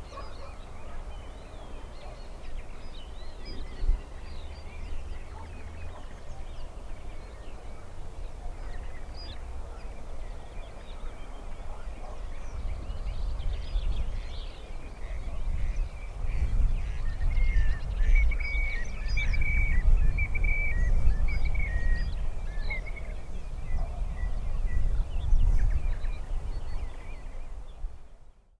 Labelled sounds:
Terek Sandpiper (Xenus cinereus)
- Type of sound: song